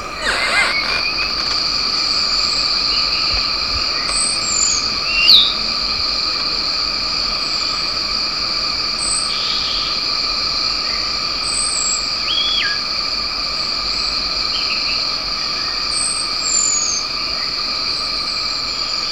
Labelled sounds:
Blue-breasted Blue Flycatcher (Cyornis herioti)
- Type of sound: song